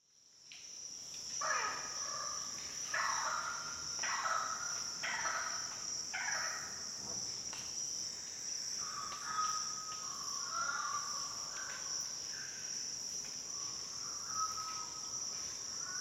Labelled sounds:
Orange-footed Scrubfowl (Megapodius reinwardt)
- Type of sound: song
- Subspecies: castanonotus
- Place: Stewart Creek Valley, Queensland, Australia
- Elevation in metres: 20
- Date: 2013-11-21 05:00
- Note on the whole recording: Pre-dawn calls